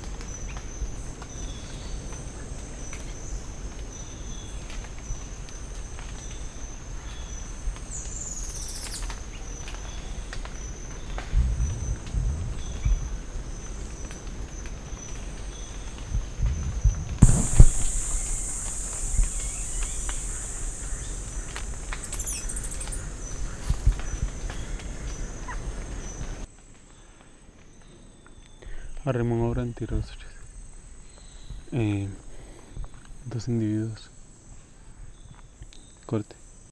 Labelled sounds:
Orange-billed Sparrow (Arremon aurantiirostris)
- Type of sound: song